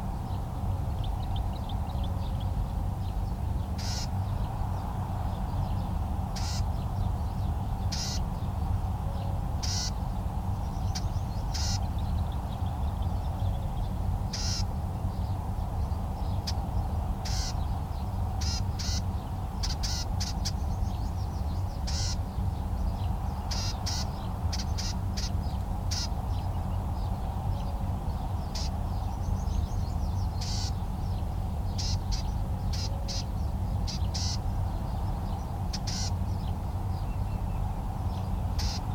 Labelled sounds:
Menetries's Warbler (Curruca mystacea)
- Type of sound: alarm call